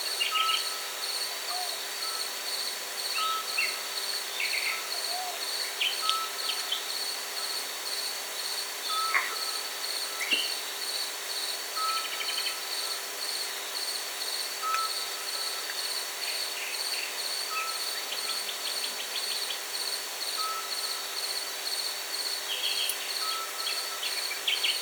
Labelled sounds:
Eurasian Scops Owl (Otus scops)
- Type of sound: song